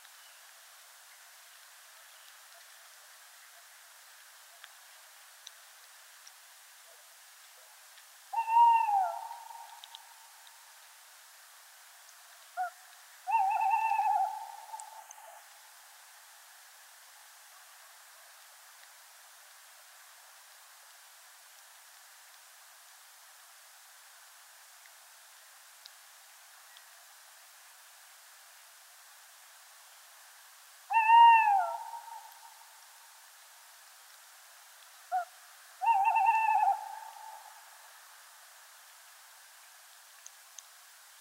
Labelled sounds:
Tawny Owl (Strix aluco)
- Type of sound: song